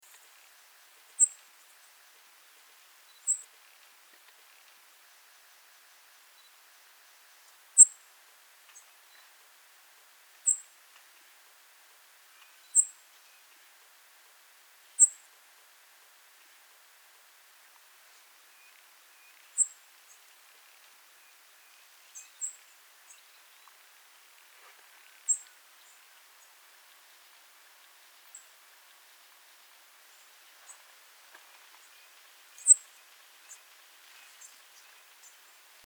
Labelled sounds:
Buff-bridled Inca Finch (Incaspiza laeta)
- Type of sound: call
- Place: above Balsas, Cajamarca, Peru
- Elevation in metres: 1400
- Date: 2010-01-14 09:30